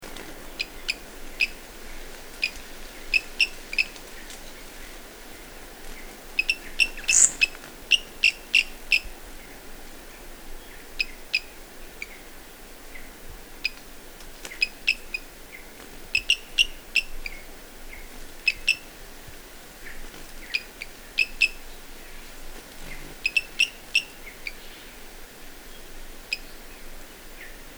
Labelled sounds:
Eared Pygmy Tyrant (Myiornis auricularis)
- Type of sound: canto
- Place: Arredores do Vilarejo, Povoacao-ES, Espírito Santo, Brazil
- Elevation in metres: 30
- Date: 2016-09-18 07:35
- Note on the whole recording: remarks:2 indivíduos; habitat:Restinga; recorder:Sony PCM-M10; microphone:Sennheiser ME-066; volume setting:6.; weather:Ensolarado